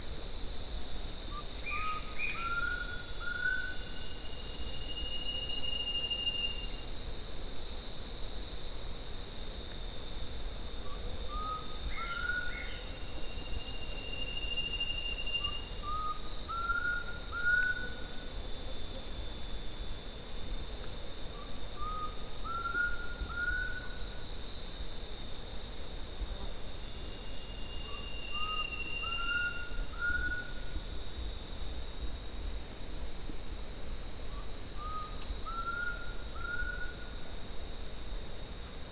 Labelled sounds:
Black Cuckoo (Cuculus clamosus)
- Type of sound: song
- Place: Chembe Bird Sanctuary, near Kalulushi, Copperbelt, Zambia
- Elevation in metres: 1200
- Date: 2013-11-01 13:00
- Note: the lowest pitch song, increasing in pitch. ID based on comparisons with other XC recordings